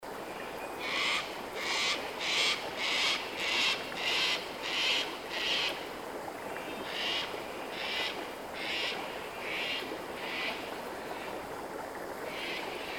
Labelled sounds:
Sulphur-crested Cockatoo (Cacatua galerita)
- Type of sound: call
- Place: Royal National Park, New South Wales, Australia
- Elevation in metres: 50
- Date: 2013-12-01 20:00
- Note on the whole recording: Recorded by the hacking river in the Royal National Park. Taken from a 40 minute recording in which I left the microphone on one of the small sand banks in the river and went and sat on another larger sand bank about 30 metres away on the edge of the river